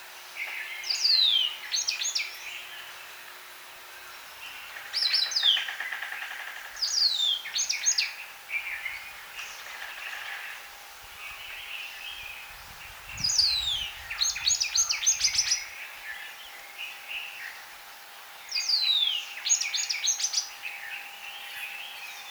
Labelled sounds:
White-browed Wagtail (Motacilla maderaspatensis)
- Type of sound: song